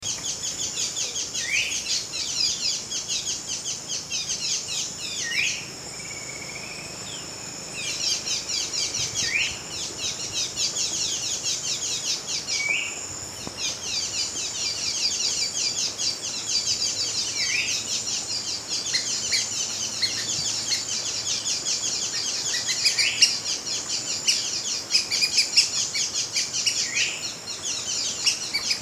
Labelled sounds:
Scaly-breasted Honeyeater (Lichmera squamata)
- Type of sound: call
- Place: Tanimbar Islands: Site 1 Yamdena, Maluku, Indonesia
- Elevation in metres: 40
- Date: 2012-08-18 17:00